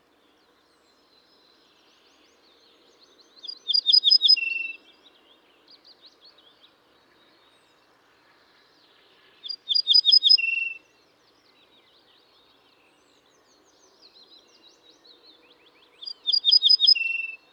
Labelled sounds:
Ortolan Bunting (Emberiza hortulana)
- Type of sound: song